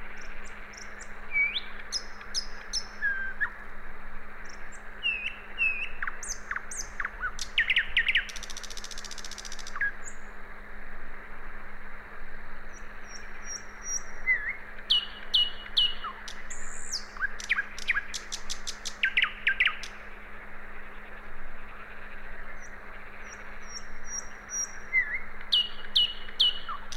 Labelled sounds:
Thrush Nightingale (Luscinia luscinia)
- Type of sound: song